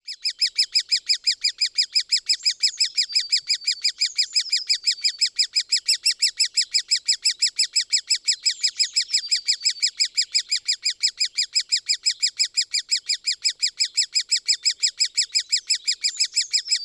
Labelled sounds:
Great Spotted Woodpecker (Dendrocopos major)
- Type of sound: begging call, food call
- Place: Rönnbäck, Umeå, Västerbotten, Sweden
- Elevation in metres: 80
- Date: 2022-06-11 04:26